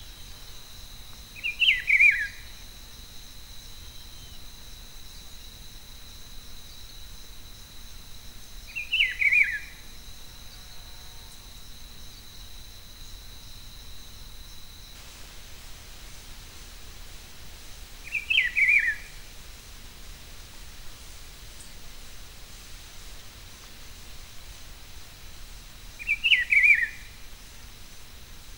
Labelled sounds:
Rufous-browed Peppershrike (Cyclarhis gujanensis)
- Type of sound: song
- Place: Carajás, Salobo area, Pará, Brazil
- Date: 2005-01-21 17:00
- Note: ID certainty 100%. (Archiv. tape 357 side B track 3 seq. A)